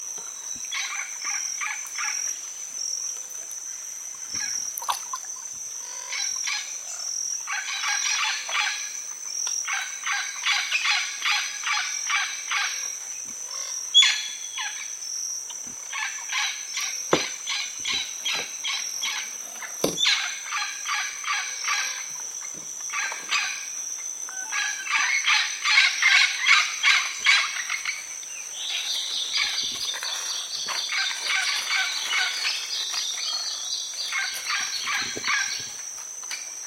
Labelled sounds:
Southern Mealy Amazon (Amazona farinosa)
- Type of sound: call
- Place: Montsinéry-Tonnegrande, Rivière des Cascades, French Guiana
- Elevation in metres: 10
- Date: 2018-12-16 09:00